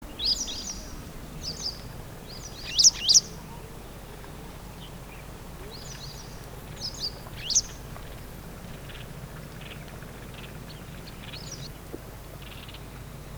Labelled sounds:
White Wagtail (Motacilla alba)
- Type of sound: call
- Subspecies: leucopsis
- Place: “ Near Cixi” Hangzhou Bay Wetlands Centre, China
- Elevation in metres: 3
- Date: 2011-10-09 10:00